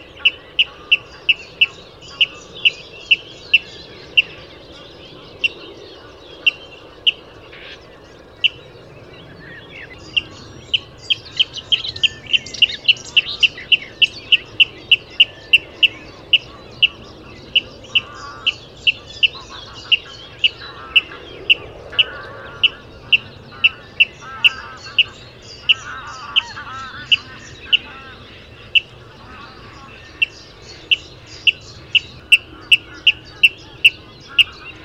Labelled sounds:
Water Rail (Rallus aquaticus)
- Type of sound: call